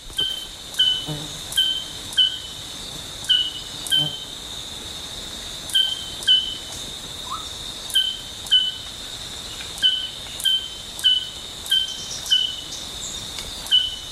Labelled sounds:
Chestnut Wattle-eye (Platysteira castanea)
- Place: Bakoumba, Lekoko, Haut-Ogooue, Gabon
- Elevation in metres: 600
- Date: 2021-06-10 09:50
- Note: Wing snapping and call at the edge of an old secondary forest